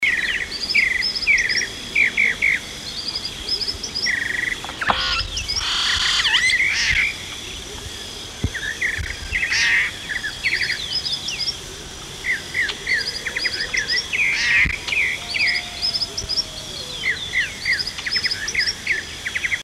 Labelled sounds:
Tropical Kingbird (Tyrannus melancholicus)
- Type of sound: song
- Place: Finca La Pradera, Parroquia Remolinos, Municipio Puerto Lopez, Meta, Colombia
- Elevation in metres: 400
- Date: 2000-04-17
- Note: Also Mimus gilvus & Gyamnomystax mexicanus